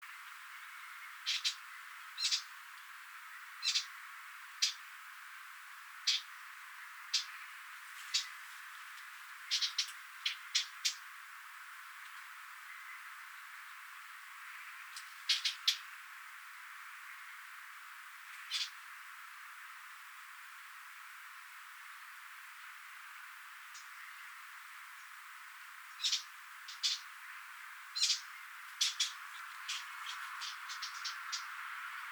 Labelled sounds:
Common Whitethroat (Curruca communis)
- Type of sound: call
- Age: juvenile
- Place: Mława (near Mlawa), Mława County, Masovian Voivodeship, Poland
- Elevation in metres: 140
- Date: 2013-08-08 18:00
- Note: Habitat: garden. Recorded at the distance 5 m (Olympus LS-3)